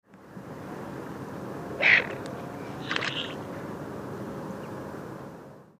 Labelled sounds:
Common Goldeneye (Bucephala clangula)
- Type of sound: song
- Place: Marsch Teiche, Windheimer Marsch, Windheim, Minden-Lübbecke (near Petershagen), Detmold, Nordrhein-Westfalen, Germany
- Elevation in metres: 30
- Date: 2009-12-28 16:24
- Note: Males within a group of 9 birds showing a kind of restrained display. Distance to birds about 100 m. Recording Equipment: Telinga Pro7 + Tascam HDP2